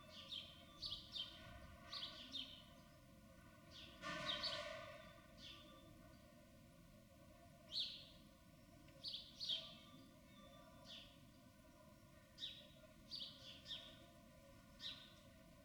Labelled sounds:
House Sparrow (Passer domesticus)